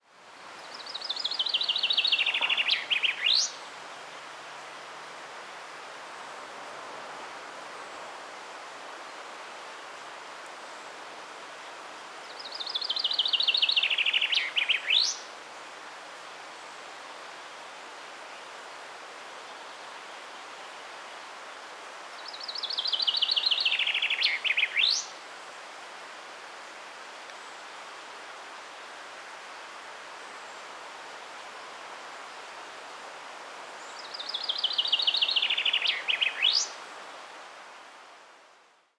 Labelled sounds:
Common Chaffinch (Fringilla coelebs)
- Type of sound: song
- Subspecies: maderensis
- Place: Madeira, Madeira, Portugal
- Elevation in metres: 1400
- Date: 2016-05-02 11:30
- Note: Same bird as XC316396. High-pass filtered (1500Hz, 6dB)